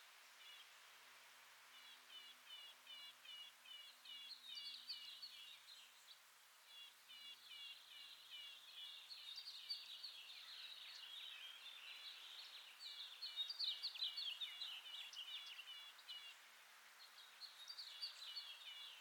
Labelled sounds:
Red-breasted Nuthatch (Sitta canadensis)